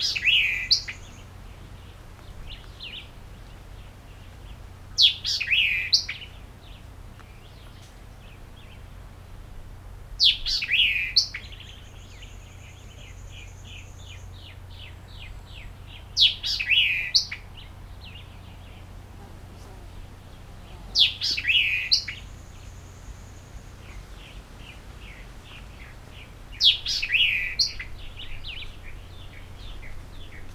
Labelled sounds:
Thick-billed Vireo (Vireo crassirostris)
- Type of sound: song